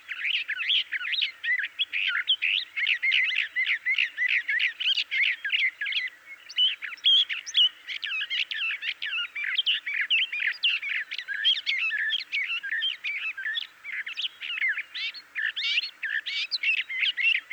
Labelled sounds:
Bendire's Thrasher (Toxostoma bendirei)
- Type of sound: song